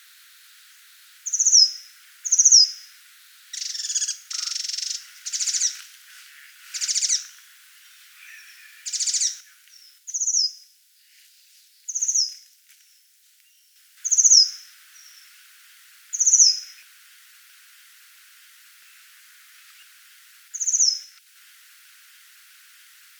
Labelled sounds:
Rufous-faced Warbler (Abroscopus albogularis)
- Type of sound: call
- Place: Above Khellong, India
- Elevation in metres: 900
- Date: 2024-02-21 07:30